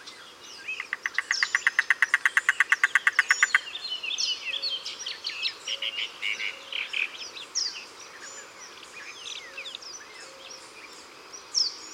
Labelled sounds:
Yellow-billed Cuckoo (Coccyzus americanus)